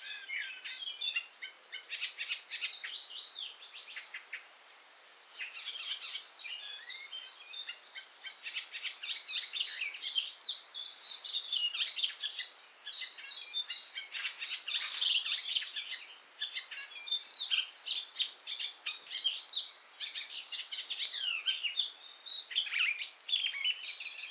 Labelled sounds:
Icterine Warbler (Hippolais icterina)